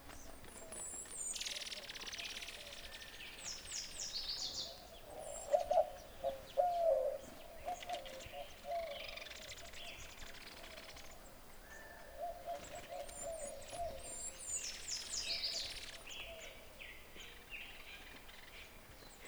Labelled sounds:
Rufous-crowned Sparrow (Aimophila ruficeps)
- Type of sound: call